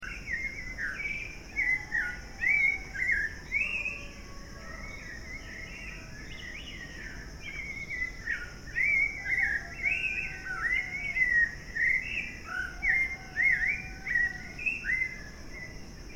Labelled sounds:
Clay-colored Thrush (Turdus grayi)
- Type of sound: song
- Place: Ejido Tlacoteno, Minatitlan, Mexico
- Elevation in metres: 30
- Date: 2013-05-28 05:30
- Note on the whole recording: In the city. Recording before day light